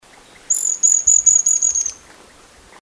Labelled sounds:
Ochraceous Piculet (Picumnus limae)
- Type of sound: canto
- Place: Reservas legais/Brandão, Cuite-PB, Paraíba, Brazil
- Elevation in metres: 450
- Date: 2014-05-02 07:15
- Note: perch-height:5m; habitat:Caatinga; recorder:Sony; microphone:Sennheiser ME-066; volume setting:automático; weather:Nublado